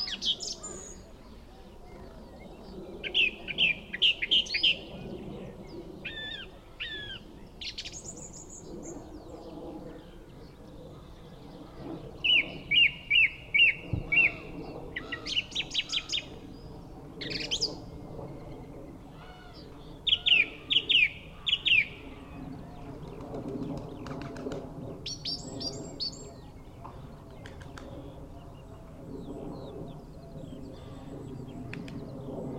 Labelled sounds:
Song Thrush (Turdus philomelos)
- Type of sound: song